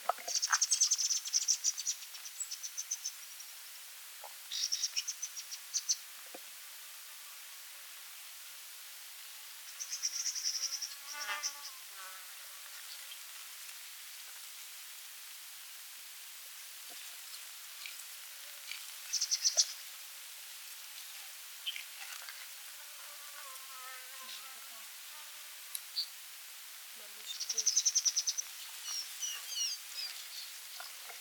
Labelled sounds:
Karoo Scrub Robin (Cercotrichas coryphoeus)
- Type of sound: call
- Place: Karoopoort, R355, Western Cape, South Africa
- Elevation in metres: 750
- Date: 2018-12-15 06:23